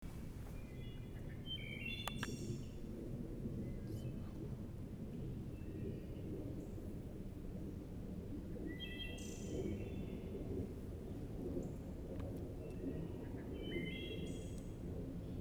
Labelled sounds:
Wood Thrush (Hylocichla mustelina)
- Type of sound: song
- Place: Oyster Bay, Nassau, New York, United States
- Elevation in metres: 10
- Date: 2013-06-30 18:30